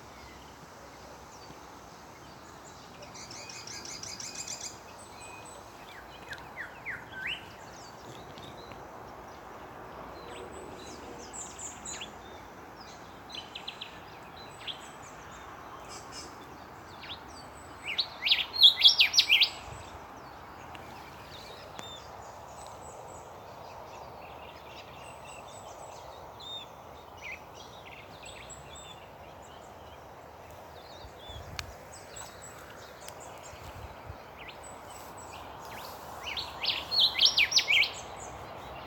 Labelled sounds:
Rufous Whistler (Pachycephala rufiventris)
- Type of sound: song